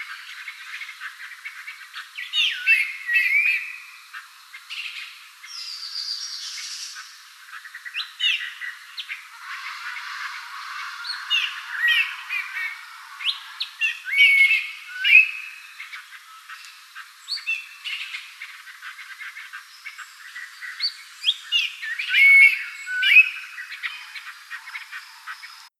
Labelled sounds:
Tanzanian Illadopsis (Illadopsis distans)
- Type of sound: song